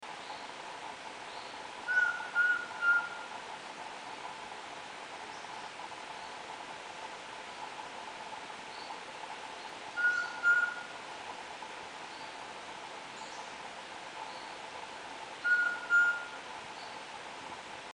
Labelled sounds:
East Brazilian Pygmy Owl (Glaucidium minutissimum)
- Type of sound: call
- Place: RPPN Prima Luna, Nova Trento, Santa Catarina, Brazil
- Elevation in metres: 500
- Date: 2010-05-01